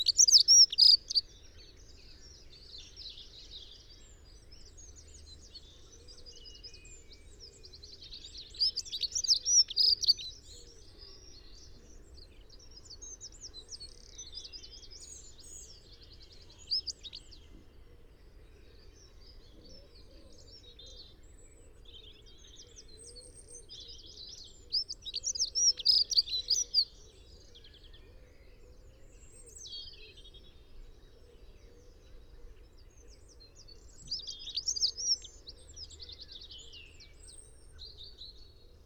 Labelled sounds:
Dunnock (Prunella modularis)
- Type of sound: song
- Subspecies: occidentalis
- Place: Ryedale District (near Helperthorpe), North Yorkshire, England, United Kingdom
- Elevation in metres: 80
- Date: 2018-03-22 04:33